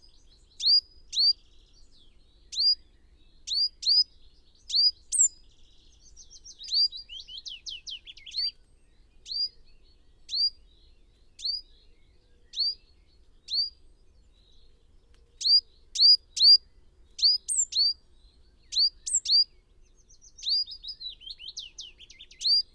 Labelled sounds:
Coal Tit (Periparus ater)
- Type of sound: call